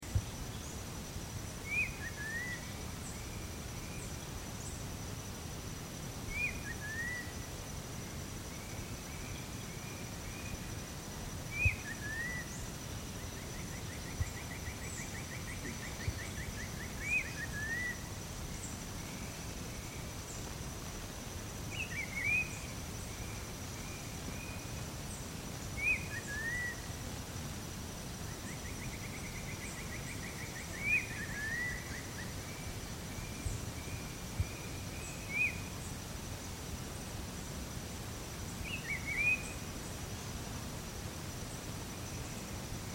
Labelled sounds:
Slate-colored Grosbeak (Saltator grossus)
- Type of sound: song
- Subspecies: grossus
- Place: Rio Grande, Sierra de Imataca, Bolívar, Venezuela
- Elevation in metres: 290
- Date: 1984-04-07 06:20